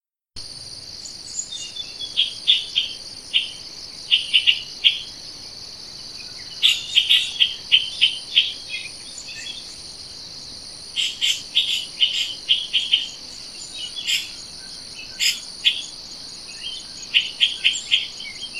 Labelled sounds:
Puff-throated Bulbul (Alophoixus pallidus)
- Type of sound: song
- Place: Tambon Nam Nao, Amphoe Nam Nao, Chang Wat Phetchabun, Thailand
- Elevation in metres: 850
- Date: 2020-10-01 07:30